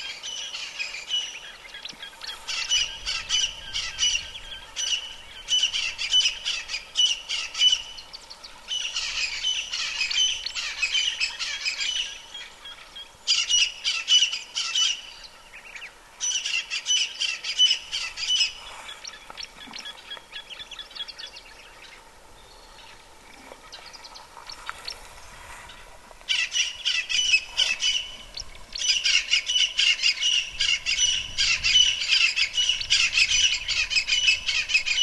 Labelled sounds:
Crested Francolin (Ortygornis sephaena)
- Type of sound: call